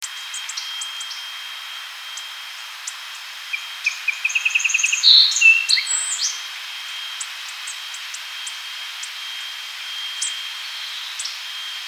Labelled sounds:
American Bushtit (Psaltriparus minimus)
- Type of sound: call
- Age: adult
- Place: Whitaker Ponds Nature Park, Portland, Multnomah County, Oregon, United States
- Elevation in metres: 0
- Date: 2019-04-24 16:17